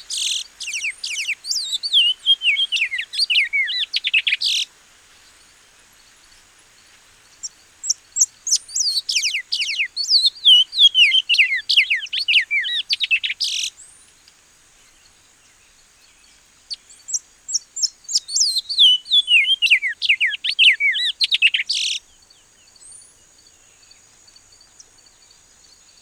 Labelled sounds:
Black-billed Seed Finch (Sporophila atrirostris)
- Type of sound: song